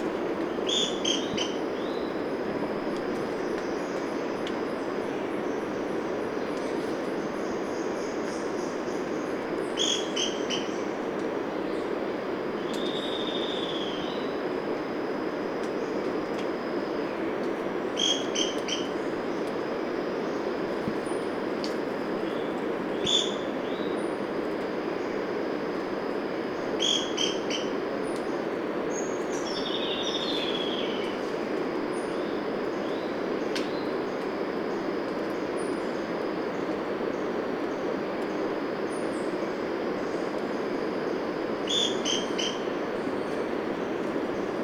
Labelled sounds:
Scale-crested Pygmy Tyrant (Lophotriccus pileatus)
- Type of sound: song
- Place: Camino Shueller, Yulitunqui, Pozuzo, Pasco, Peru
- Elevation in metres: 1000
- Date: 2010-08-24 8:10